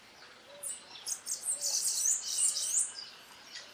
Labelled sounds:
Bananaquit (Coereba flaveola)
- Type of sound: song
- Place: Taquaral - Serra do Brandão - Lado leste, Brazil
- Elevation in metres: 900
- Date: 2022-02-06 7:33